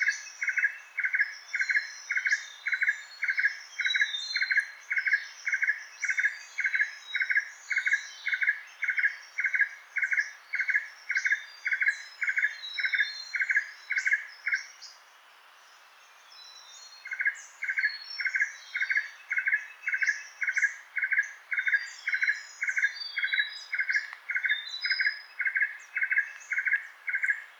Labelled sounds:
Blue-eared Barbet (Psilopogon duvaucelii)
- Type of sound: song